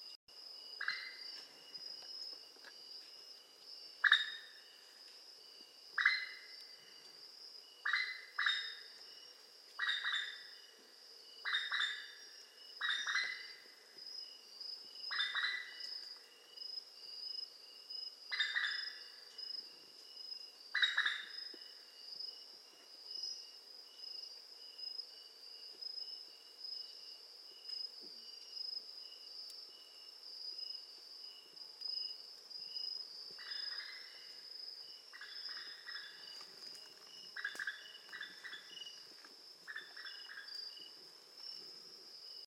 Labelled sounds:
Black-throated Magpie-Jay (Calocitta colliei)
- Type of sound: call